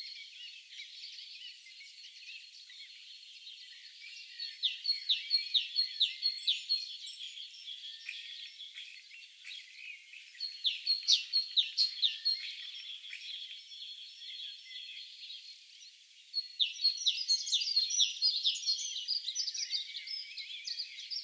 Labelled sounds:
Great Tit (Parus major)
- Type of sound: song